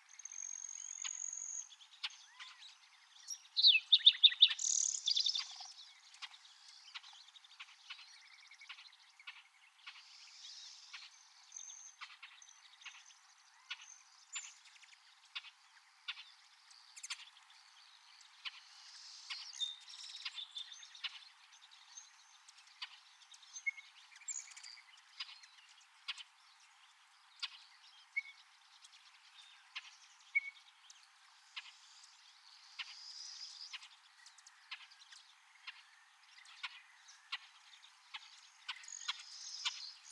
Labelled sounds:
Scott's Oriole (Icterus parisorum)
- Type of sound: call